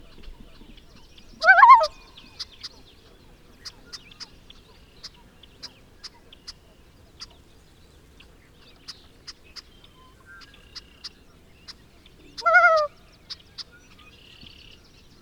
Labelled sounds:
Common Loon (Gavia immer)
- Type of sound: call, tremelo call
- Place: Crex Meadows Wildlife Area, Burnett County, Wisconsin, United States
- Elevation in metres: 284
- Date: 2012-06-08 07:00